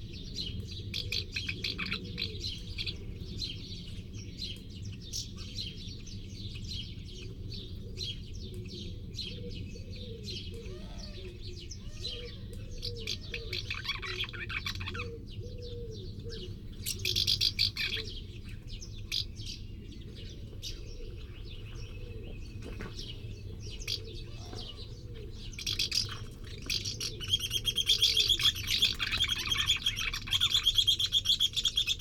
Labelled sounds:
Common House Martin (Delichon urbicum)